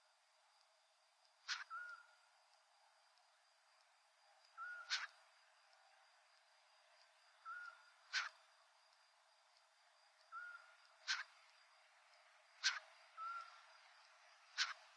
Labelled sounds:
Eurasian Scops Owl (Otus scops)
- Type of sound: begging call
- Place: La Puebla del Río, Sevilla, Andalucía, Spain
- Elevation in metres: 10
- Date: 2015-07-22 01:00
- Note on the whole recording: A fledging of European Scops Owl begging from a tree. Every now and then the adult came to give it some food, usually insects hunted on the ground. It is a park with many trees and some palms in a small and rural village